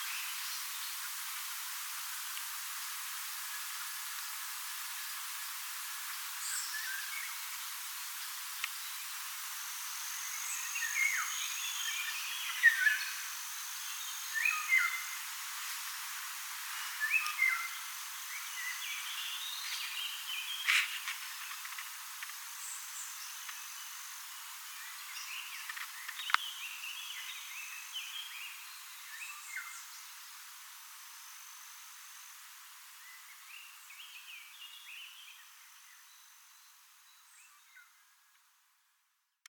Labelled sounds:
Eurasian Golden Oriole (Oriolus oriolus)
- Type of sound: song